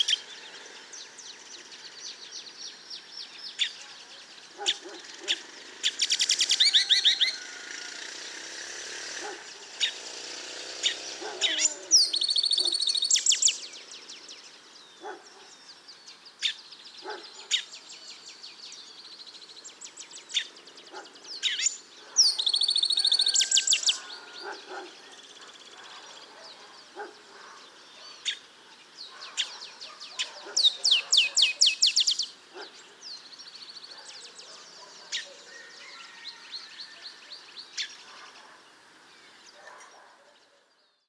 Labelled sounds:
White-throated Towhee (Melozone albicollis)
- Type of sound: song